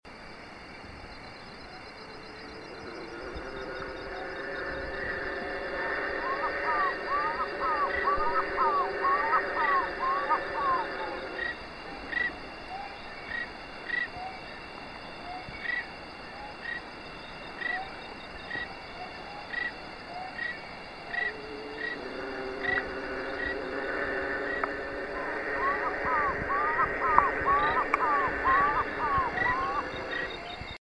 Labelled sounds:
Giant Snipe (Gallinago undulata)
- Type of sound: flight display
- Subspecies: gigantea
- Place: Boa Nova, Wet Forest, state of Bahia, Brazil
- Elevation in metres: 750
- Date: 2011-07-13 18:07
- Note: The mechanic sound produced by the wings is amazing